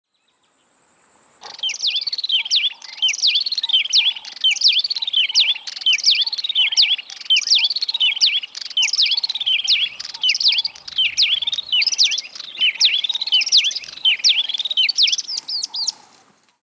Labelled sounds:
Hunter's Cisticola (Cisticola hunteri)
- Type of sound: song
- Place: Uasin Gishu County, Kenya
- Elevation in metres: 2200
- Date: 2018-11-10 10:30